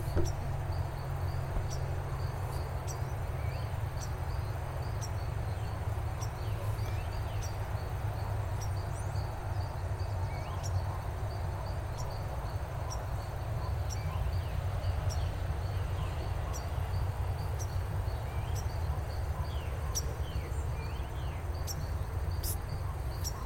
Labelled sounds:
Silver-beaked Tanager (Ramphocelus carbo)
- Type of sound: call
- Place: Villavicencio, Villavicencio, Meta, Colombia
- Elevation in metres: 420
- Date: 2016-10-10 09:00
- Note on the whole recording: A single male was seen foraging on open bushes near to riparian forest. Recording distance was 5 meters